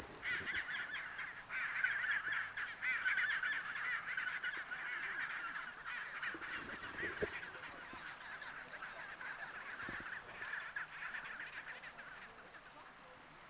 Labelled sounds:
Chinstrap Penguin (Pygoscelis antarcticus)
- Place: Cámara Base, Antarctica
- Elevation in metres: 0
- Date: 2022-12-09 13:00